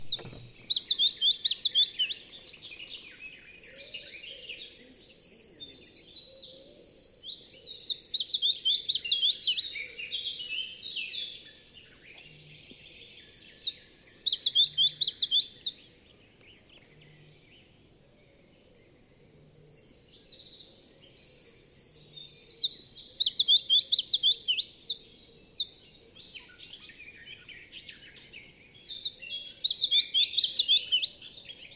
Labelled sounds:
Common Chiffchaff (Phylloscopus collybita)
- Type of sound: aberrant, song
- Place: Trögden, Uppsala län, Sweden
- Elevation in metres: 10
- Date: 2020-05-12 06:24
- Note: Mixed singer. Same bird as XC557933. Found 2020 in the same spot as the mixed singer found 2019, XC467672 and XC467674